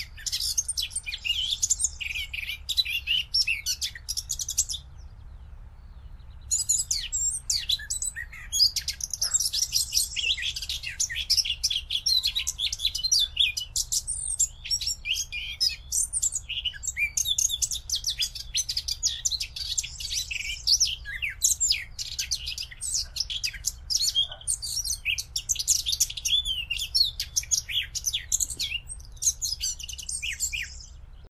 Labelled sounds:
Eurasian Blackcap (Sylvia atricapilla)
- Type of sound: song